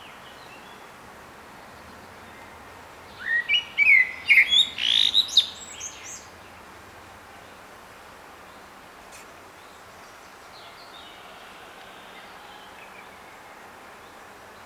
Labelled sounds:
Common Blackbird (Turdus merula)
- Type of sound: song